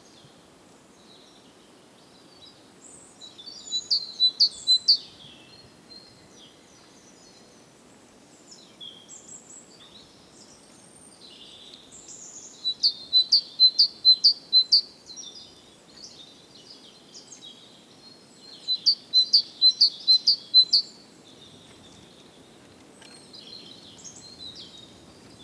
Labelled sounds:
Great Tit (Parus major)
- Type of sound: song